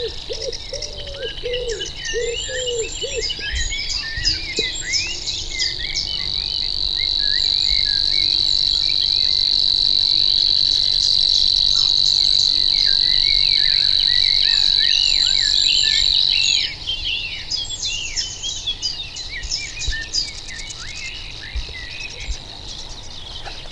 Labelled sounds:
Savi's Warbler (Locustella luscinioides)
- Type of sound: song